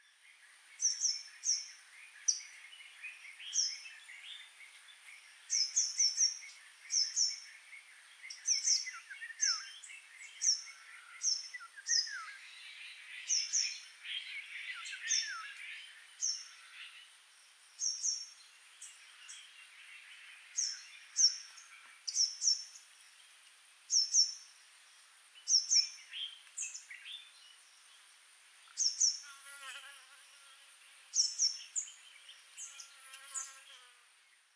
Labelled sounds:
Collared Sunbird (Hedydipna collaris)
- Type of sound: call
- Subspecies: subcollaris
- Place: Djibelor, Ziguinchor, Casamance, Senegal
- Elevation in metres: 30
- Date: 2019-05-20 07:30